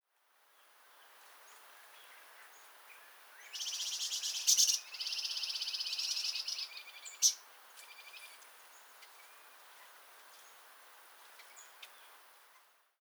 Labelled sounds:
Yunnan Fulvetta (Alcippe fratercula)
- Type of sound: call
- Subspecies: yunnanensis
- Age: adult
- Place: Baihualing, Gaoligong Shan, Yunnan, China
- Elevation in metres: 1700
- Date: 2017-12-25 10:00